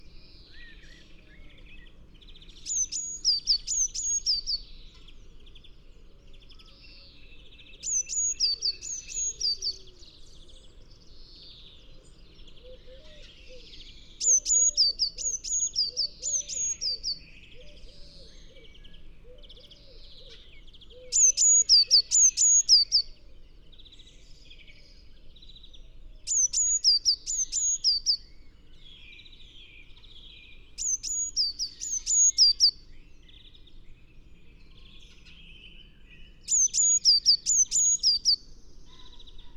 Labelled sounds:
Eurasian Blue Tit (Cyanistes caeruleus)
- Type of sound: call
- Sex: male
- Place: Ryedale District (near Helperthorpe), North Yorkshire, England, United Kingdom
- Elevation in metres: 80
- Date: 2014-04-08 06:06